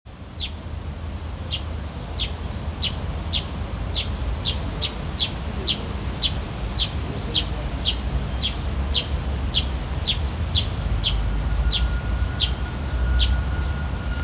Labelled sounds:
Eurasian Tree Sparrow (Passer montanus)
- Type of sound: call
- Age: adult
- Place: Miska likarnia #6, Dnipro, Ukraine
- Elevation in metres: 80
- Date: 2022-06-05 16:00